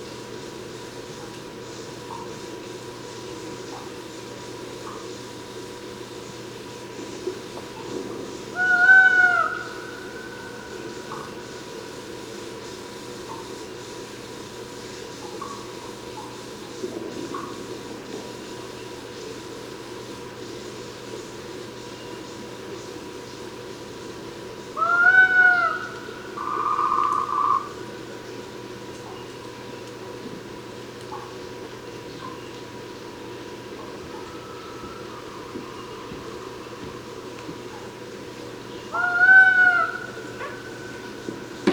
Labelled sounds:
Brown Wood Owl (Strix leptogrammica)
- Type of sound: song
- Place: Lalashan, Taiwan
- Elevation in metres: 1400
- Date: 2021-04-07 02:00